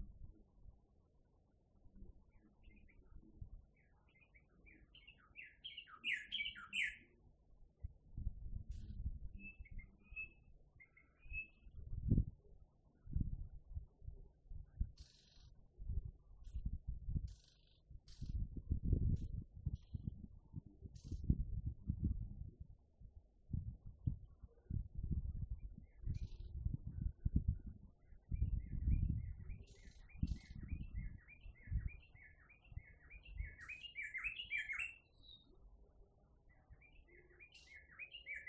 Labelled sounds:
White-browed Robin-Chat (Cossypha heuglini)